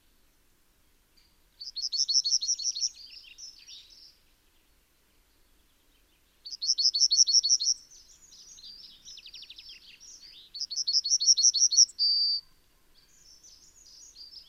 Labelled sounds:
Yellowhammer (Emberiza citrinella)
- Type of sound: song